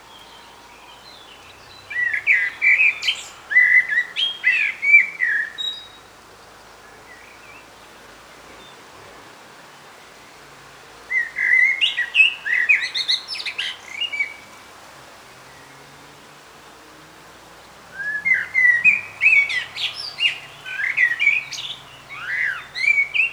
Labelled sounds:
Common Blackbird (Turdus merula)
- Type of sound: song